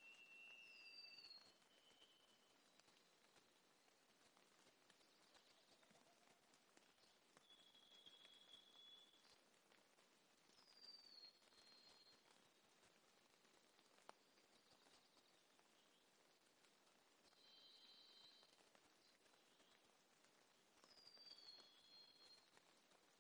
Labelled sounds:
Varied Thrush (Ixoreus naevius)
- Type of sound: song